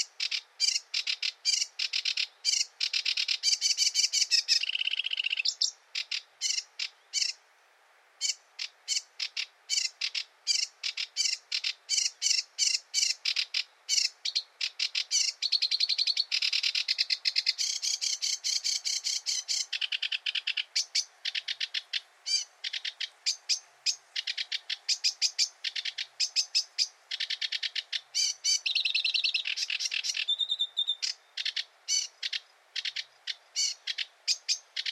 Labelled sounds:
Sedge Warbler (Acrocephalus schoenobaenus)
- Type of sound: song